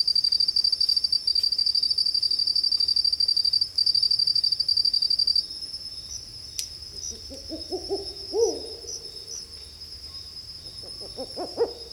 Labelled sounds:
Black-banded Owl (Strix huhula)
- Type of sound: song